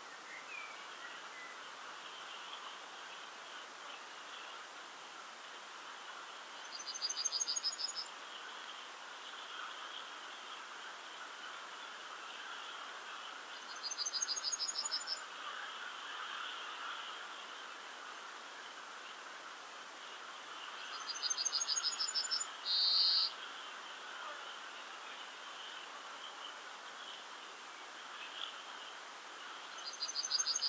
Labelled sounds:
Yellowhammer (Emberiza citrinella)
- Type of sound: song